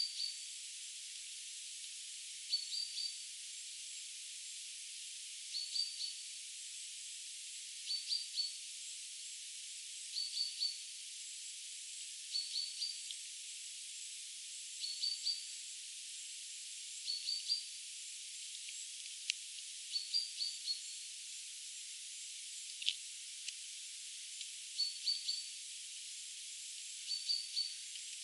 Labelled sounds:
Common Chaffinch (Fringilla coelebs)
- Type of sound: 'pink'